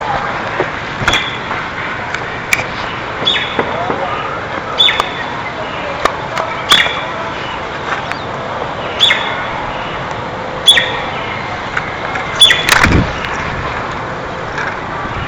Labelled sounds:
Masked Laughingthrush (Pterorhinus perspicillatus)
- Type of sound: call
- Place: Lao Cai, Vietnam
- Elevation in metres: 160
- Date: 2009-04-07 10:00